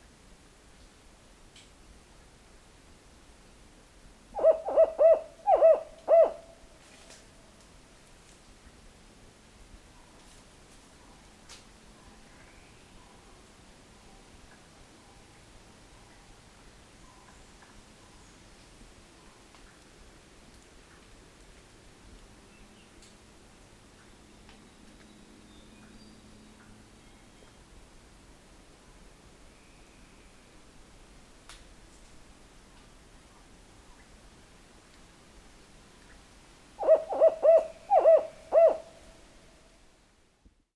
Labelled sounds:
Fulvous Owl (Strix fulvescens)
- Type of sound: call